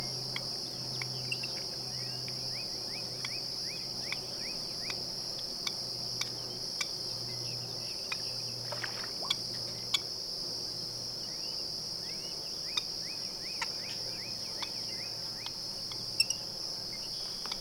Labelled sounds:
Purple Gallinule (Porphyrio martinica)
- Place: Royal Palm Information Station on Ahinga Trail, Everglades National Park, United States
- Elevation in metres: 0
- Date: 2023-03-29 08:30
- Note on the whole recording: 29 March 2023 - Royal Palm Information Station on Ahinga Trail. 2 birds, one adult feeding and one juvenile looking for food along the water